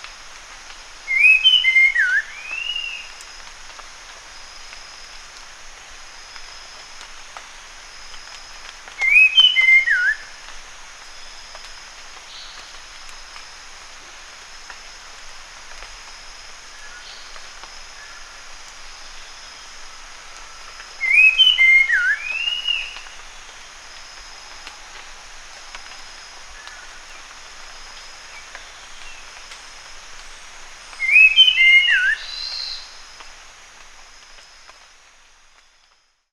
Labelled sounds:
White-necked Babbler (Stachyris leucotis)
- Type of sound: song